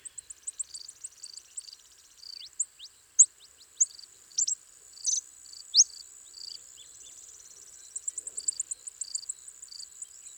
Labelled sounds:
Botteri's Sparrow (Peucaea botterii)
- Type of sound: call, song, subsong
- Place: Laguna de Texcoco, Texcoco Municipality, Estado de México, Mexico
- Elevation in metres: 2200
- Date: 2022-08-17 16:44